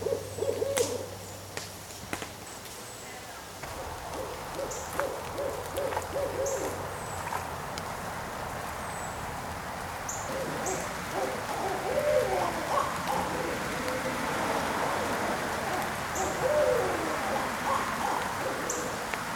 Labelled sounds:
Barred Owl (Strix varia)